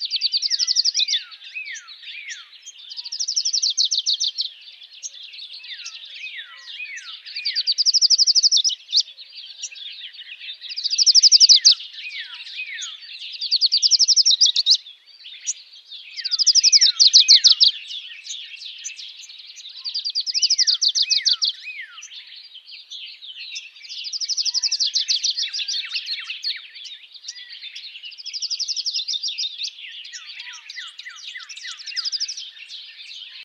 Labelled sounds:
Lucy's Warbler (Leiothlypis luciae)